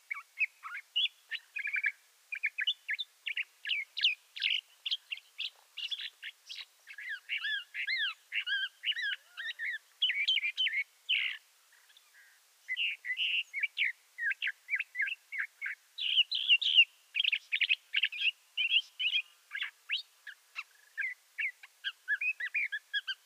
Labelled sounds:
Northern Mockingbird (Mimus polyglottos)
- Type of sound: song